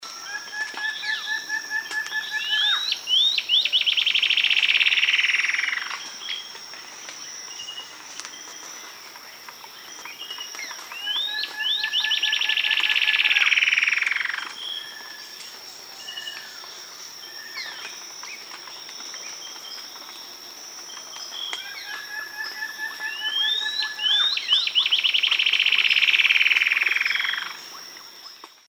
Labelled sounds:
Bluish-slate Antshrike (Thamnomanes schistogynus)
- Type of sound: song
- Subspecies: schistogynus
- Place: Reserva Extrativista Alto Juruá. Pedra Pintada, Brazil
- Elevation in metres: 230
- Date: 1999-09-13 06:35